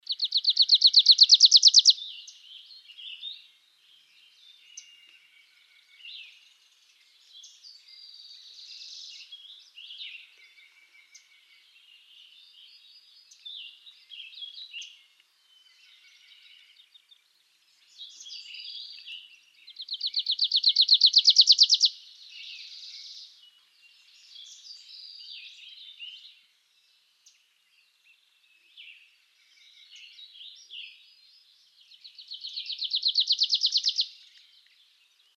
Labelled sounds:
Grace's Warbler (Setophaga graciae)
- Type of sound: call, song
- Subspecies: graciae
- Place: Arcadia Campground, Pinalenos, Graham County, Arizona, United States
- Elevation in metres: 2000
- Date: 2015-06-03 06:59
- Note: multiple pairs present in this area, not sure how this relates to earlier recordings; annotated as different from bird recorded at 7:01 a.m.; first song a fragment I suspect; calling bird is different from singing bird